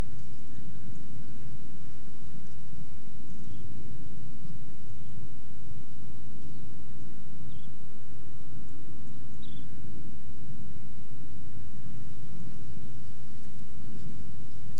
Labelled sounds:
Curlew Sandpiper (Calidris ferruginea)
- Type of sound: flight call
- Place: Carne, Wexford, County Wexford, Ireland
- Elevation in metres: 0
- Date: 2022-09-01 08:14